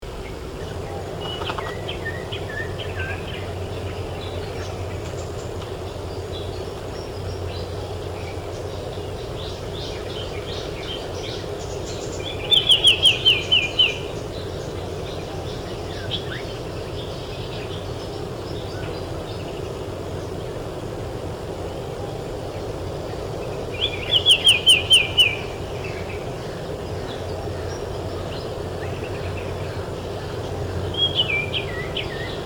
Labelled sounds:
Common Iora (Aegithina tiphia)
- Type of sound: song
- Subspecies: scapularis
- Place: Serangan island (south), Bali, Indonesia
- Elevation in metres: 0
- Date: 2012-10-19 17:30
- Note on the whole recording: 3 different vocalizations ; bird unseen in a tree